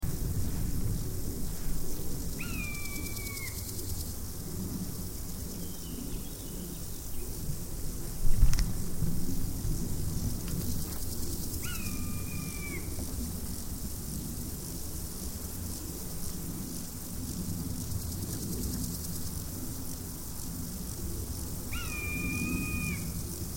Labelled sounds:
Common Buzzard (Buteo buteo)
- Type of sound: call
- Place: Évosges, Ain, Auvergne-Rhône-Alpes, France
- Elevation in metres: 900
- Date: 2019-07-08 15:00